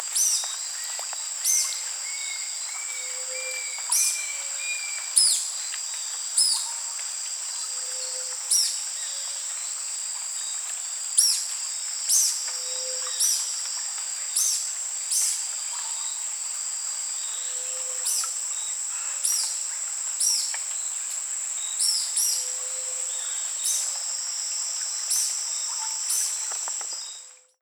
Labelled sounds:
Orange-eyed Flatbill (Tolmomyias traylori)
- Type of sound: call
- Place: Sani Lodge, Sucumbíos, Ecuador
- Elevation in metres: 240
- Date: 2019-05-07 08:30
- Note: same ind. as XC475367